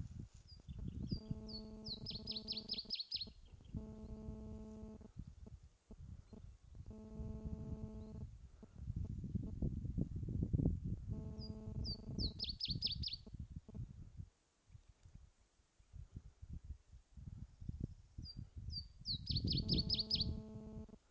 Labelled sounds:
Barratt's Warbler (Bradypterus barratti)
- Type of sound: call